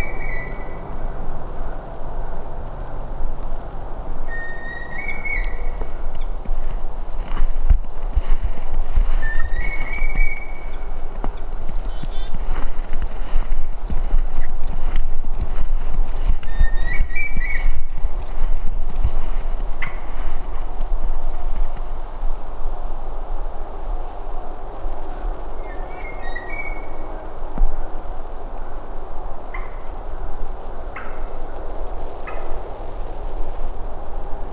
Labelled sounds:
Wild Turkey (Meleagris gallopavo)
- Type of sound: call
- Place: Masonville Township (near Rapid River), Delta County, Michigan, United States
- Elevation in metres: 190
- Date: 2022-12-09 12:00
- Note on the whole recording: (XC767336 is an excerpt from the first section of this recording.) Unmodified except for piecing together three consecutive recordings separated by 1-second silence . Because the loud song/call is unusual, the aim of this long recording is to provide more information on the circumstances. There is soft peeping near the beginning (starting at about 1:13 and ending at 1:23, and a similar series starting at 1:44). Since December is an unlikely time for new juveniles, some adult animal may have been generating the peeping sound. The temp. was 29 degrees, it was overcast, and about to snow. All calls were coming from a mixed deciduous woods with thick undergrowth, and I moved about on the road adjacent to the woods trying to get closer to the origin of the calls. None of the birds came out of the darkness to where I could see them, except, near the end I got a glimpse through the branches of a grouse-sized bird that seemed to be running. The final section has some higher pitched notes, also unexplained. The voices did not resume after this recording. I waited a while to see if they would. Red squirrel chatter at about 1 min